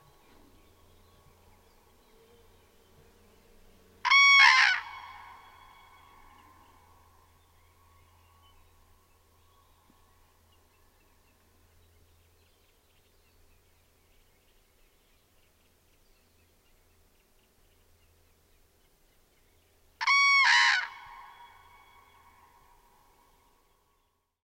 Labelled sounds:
Common Crane (Grus grus)
- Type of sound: call